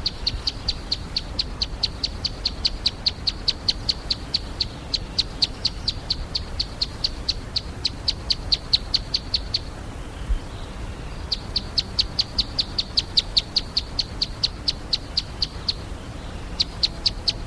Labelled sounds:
Bolivian Earthcreeper (Tarphonomus harterti)
- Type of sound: song